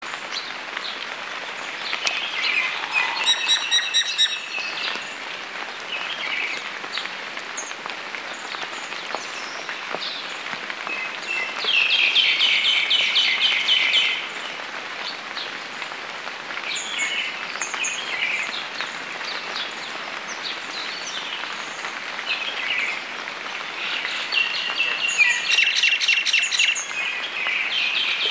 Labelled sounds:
Common Myna (Acridotheres tristis)
- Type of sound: call, song
- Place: Curepipe, Plaines Wilhems, Mauritius
- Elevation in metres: 600
- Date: 2014-11-18 08:30